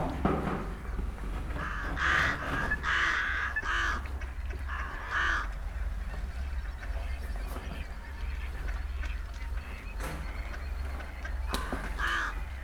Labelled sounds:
Rook (Corvus frugilegus)